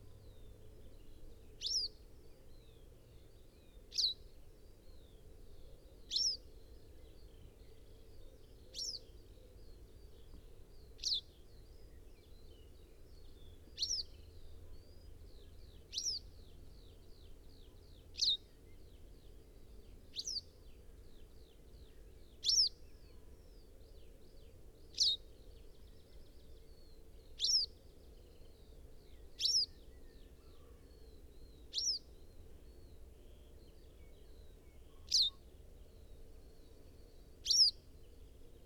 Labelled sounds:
Western Yellow Wagtail (Motacilla flava)
- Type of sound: call, flight call
- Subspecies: flavissima
- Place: Ryedale District (near West Heslerton), North Yorkshire, England, United Kingdom
- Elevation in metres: 160
- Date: 2018-07-18 05:34